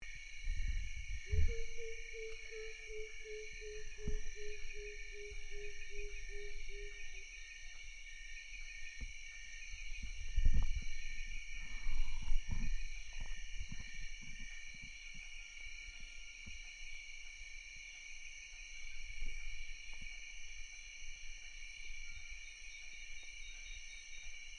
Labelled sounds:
Black-throated Coucal (Centropus leucogaster)
- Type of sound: song
- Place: Chimpanzee Camp, Korup National Park, Cameroon
- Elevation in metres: 160
- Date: 2015-03-05 06:30